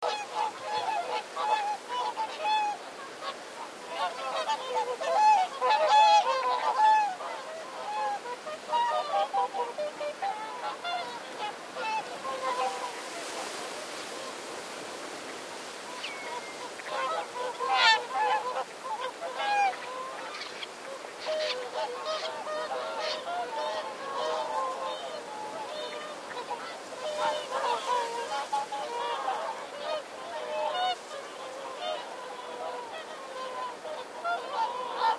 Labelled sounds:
Whooper Swan (Cygnus cygnus)
- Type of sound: call
- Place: Cresswell Pond, Northumberland, United Kingdom
- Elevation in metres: 1
- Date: 2010-11-17 16:00